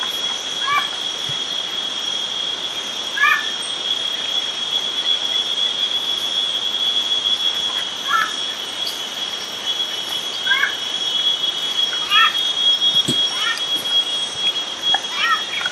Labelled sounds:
White-necked Thrush (Turdus albicollis)
- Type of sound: song
- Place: Antonina, Parana Pousada Vila Flor Sede Orninthos, Brazil
- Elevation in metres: 70
- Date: 2019-04-15 9:54